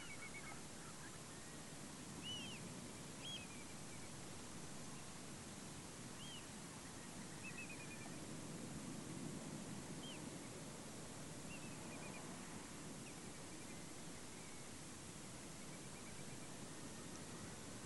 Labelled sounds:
Eurasian Whimbrel (Numenius phaeopus)
- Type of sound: nocturnal flight call